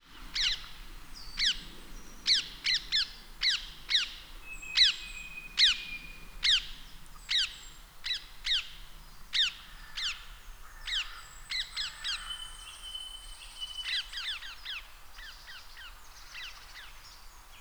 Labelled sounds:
Rose-ringed Parakeet (Psittacula krameri)
- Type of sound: flight call
- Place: Northaw, Herts, United Kingdom
- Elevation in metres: 120
- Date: 2024-03-16 08:56